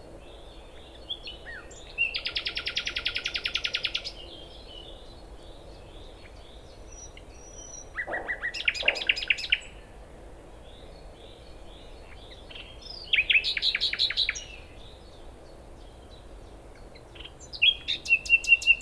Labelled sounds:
Common Nightingale (Luscinia megarhynchos)
- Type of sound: song